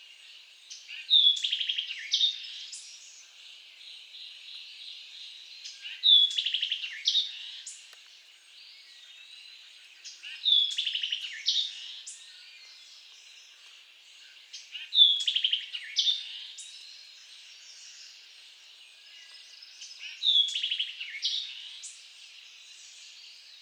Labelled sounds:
White-eyed Vireo (Vireo griseus)
- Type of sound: dawn song